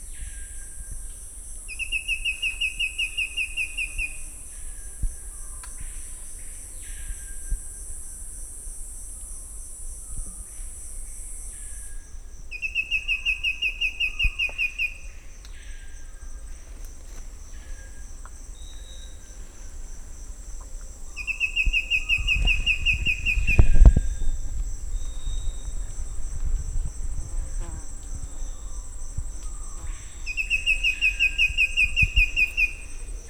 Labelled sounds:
Allpahuayo Antbird (Percnostola arenarum)
- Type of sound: song
- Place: Allpahuayo Mishana Reserve, Loreto, Peru
- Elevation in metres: 140
- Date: 2017-07-16 10:30
- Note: Se grabó a la especie en el sotobosque del bosque de varillal en el km 25 de la carretera Iquitos Nauta, Reserva Nacional Allpahuayo Mishana. No se usó reclamo, el individuo grabado fue un macho que se encontraba vocalizando y buscando su alimento en el denso sotobosque dominado por la palmera Irapay